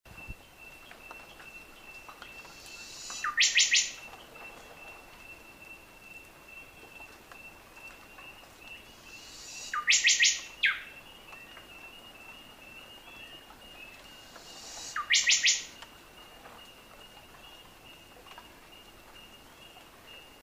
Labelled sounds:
Regent Whistler (Pachycephala schlegelii)
- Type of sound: song
- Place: Kumul Lodge, Enga province, Papua New Guinea
- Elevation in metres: 2800
- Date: 2009-07-28
- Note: bird not seen - at the time I saw Rufous-naped Whistler so it could potentially be this species